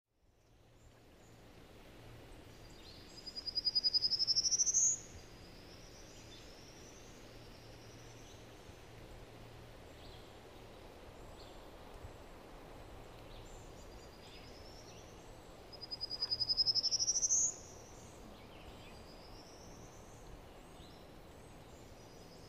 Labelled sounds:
Prairie Warbler (Setophaga discolor)
- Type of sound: song
- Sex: male
- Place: Bankhead National Forest, Lawrence County, Alabama, United States
- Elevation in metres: 220
- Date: 2017-04-16 08:00
- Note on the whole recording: No modification. Male singing from oak tree on edge of cutover area